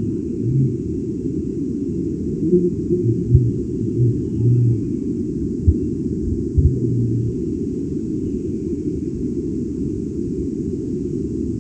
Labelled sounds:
Blue-billed Curassow (Crax alberti)
- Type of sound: booming